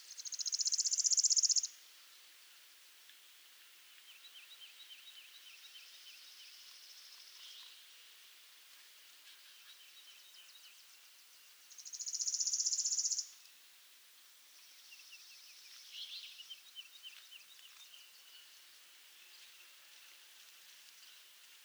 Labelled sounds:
Palm Warbler (Setophaga palmarum)
- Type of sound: song